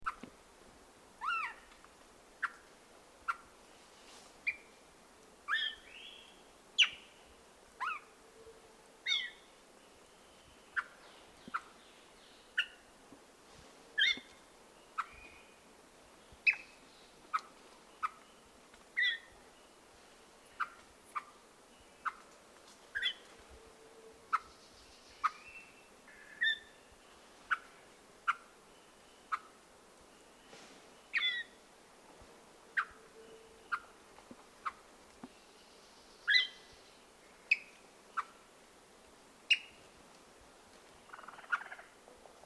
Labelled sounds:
Blue Mockingbird (Melanotis caerulescens)
- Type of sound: call
- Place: Sitorijaqui, Sonora, Mexico
- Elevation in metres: 950
- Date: 2013-12-18 08:00
- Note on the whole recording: Calling from dense understory vegetation in riparian drainage